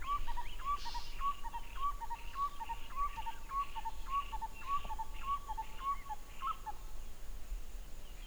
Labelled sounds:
Black-collared Barbet (Lybius torquatus)
- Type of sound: song
- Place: Mpala Safari Lodge, South Africa
- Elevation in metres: 360
- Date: 2018-11-12 06:46